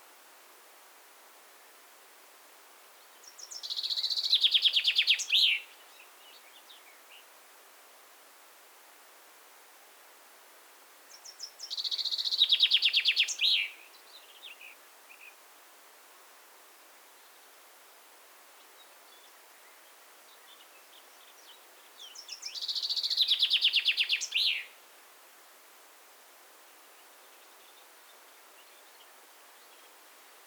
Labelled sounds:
Common Chaffinch (Fringilla coelebs)
- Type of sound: song